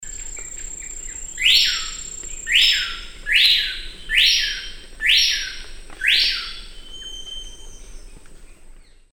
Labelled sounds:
Screaming Piha (Lipaugus vociferans)
- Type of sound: call
- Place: Cristalino Jungle Lodge, MT, Brazil
- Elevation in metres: 260
- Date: 2003-12-01 07:28